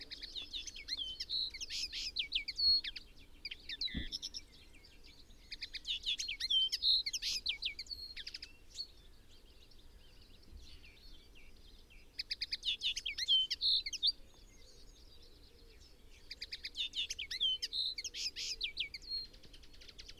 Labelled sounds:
Common Linnet (Linaria cannabina)
- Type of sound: song
- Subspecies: cannabina
- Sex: male
- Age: adult
- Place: Ryedale Dstrict (near Helperthorpe), North Yorkshire, England, United Kingdom
- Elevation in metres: 80
- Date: 2021-06-08 05:28